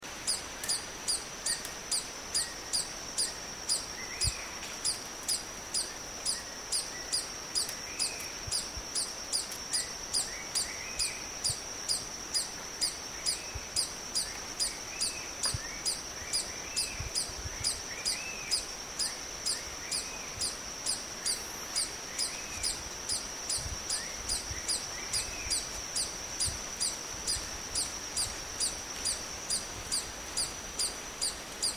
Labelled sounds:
Pirre Hummingbird (Goldmania bella)
- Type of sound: call
- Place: Cerro Pirre trail, Darien Province, Panama
- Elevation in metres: 1100
- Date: 2010-01-07 13:00
- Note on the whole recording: A perched female